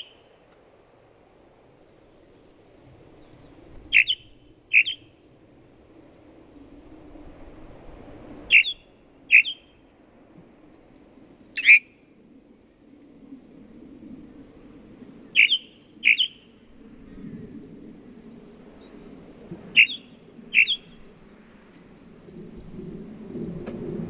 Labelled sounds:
Ring Ouzel (Turdus torquatus)
- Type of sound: song